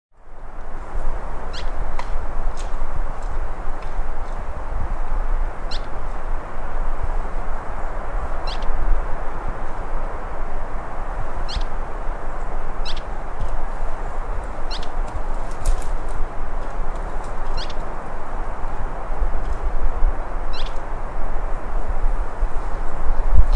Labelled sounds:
Royal Cinclodes (Cinclodes aricomae)
- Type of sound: call
- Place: Peru Abra Malaga, Cusco, Peru
- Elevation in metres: 4150
- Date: 2010-09-16 09:25